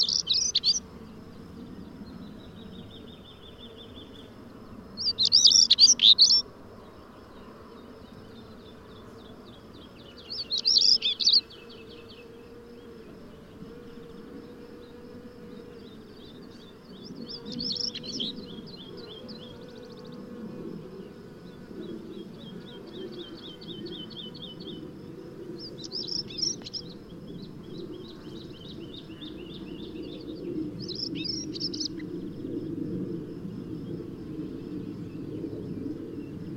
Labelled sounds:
European Stonechat (Saxicola rubicola)
- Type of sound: song